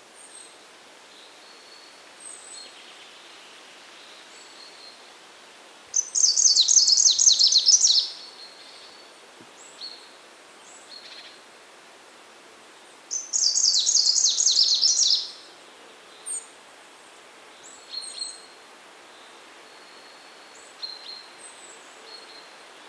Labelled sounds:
Greenish Warbler (Phylloscopus trochiloides)
- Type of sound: song